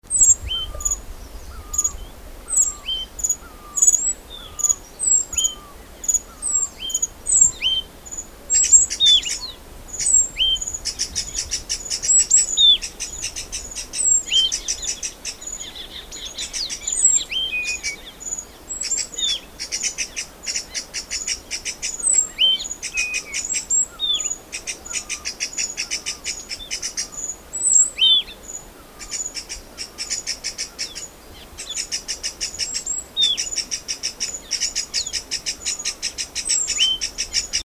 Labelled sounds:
Green-backed Tit (Parus monticolus)
- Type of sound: call
- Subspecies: monticolus
- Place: Rhododendron forest, Vinyak, Uttarakhand, India
- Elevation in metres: 2400
- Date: 2011-03-02
- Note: Two birds moving through Rhododendron